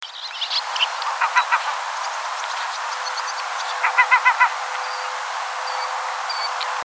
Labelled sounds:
Barn Swallow (Hirundo rustica)
- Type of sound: call
- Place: Broughton Beach, Portland, Multnomah County, Oregon, United States
- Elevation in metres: 10
- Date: 2020-08-02 08:24